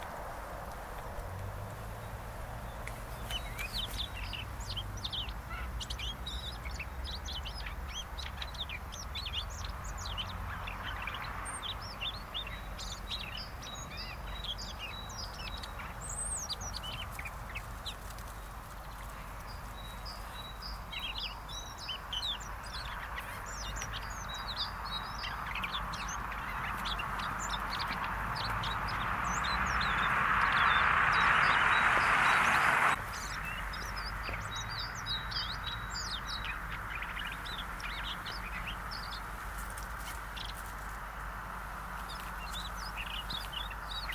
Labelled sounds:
Siberian Rubythroat (Calliope calliope)
- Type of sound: subsong
- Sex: male
- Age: adult
- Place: Granåsvägen, Vänersborg Municipality, Västra Götalands län, Sweden
- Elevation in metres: 60
- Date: 2022-03-21 14:30
- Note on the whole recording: The recording has not been altered, except for a short pause when a car passed by. The bird was sitting inside a bush in a cottage backyard during the recording, distance about 2 m. Otherwise the bird was mainly on the ground searching for food. The bird has been at Vargön since late 2021 and has been identified as a 2K male. Weather conditions: mainly overcast, from time to time sunny. About +10 C